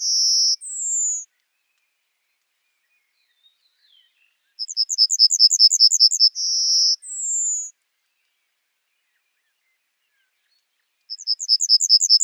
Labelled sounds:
Yellowhammer (Emberiza citrinella)
- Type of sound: song